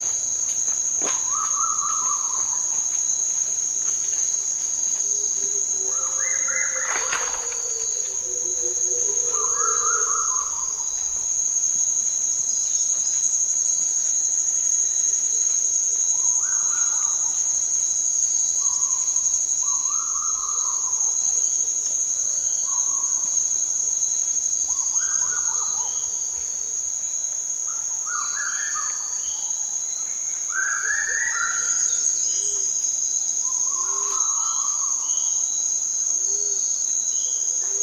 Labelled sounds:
Black-billed Koel (Eudynamys melanorhynchus)
- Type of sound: call
- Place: Bogani Nani Wartabone National Park, Sulawesi, Indonesia
- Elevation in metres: 360
- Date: 2013-09-23 18:30